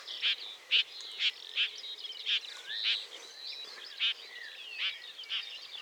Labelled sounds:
Red-backed Shrike (Lanius collurio)
- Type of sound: call
- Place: Les Bréviaires, Yvelines, Île-de-France, France
- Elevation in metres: 170
- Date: 2020-05-24 06:00